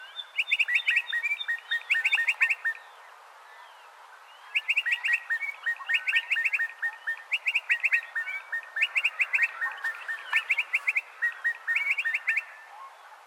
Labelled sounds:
Bokmakierie (Telophorus zeylonus)
- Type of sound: call, duet
- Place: Kirkwood, Western District, Eastern Cape, South Africa
- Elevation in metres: 140
- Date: 2019-05-25 08:30
- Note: A duet between 2 birds from bushes across a field in the morning in early winter